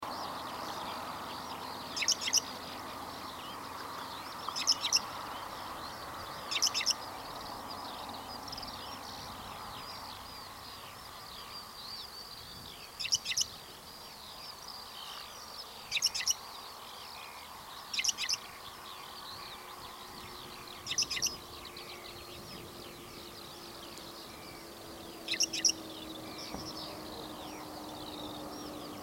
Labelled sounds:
Giant Grey Shrike (Lanius giganteus)
- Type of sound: call
- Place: road southeast of Zoige, Sichuan, China
- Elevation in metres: 3500
- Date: 2014-07-17 09:45
- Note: Bird calling from electricity wire along the busy road to Zoige. This is one snippet I managed to record without noise of passing cars. Sunny weather, around 14 degrees Celsius. Recorded with internal microphone of Edirol R09-HR. Subspecies giganteus is also known as Tibetan Grey Shrike